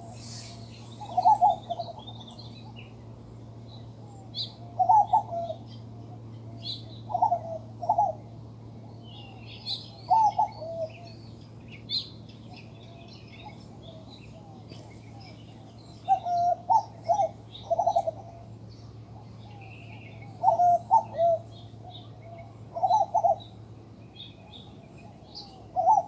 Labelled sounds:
Bar-shouldered Dove (Geopelia humeralis)
- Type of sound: song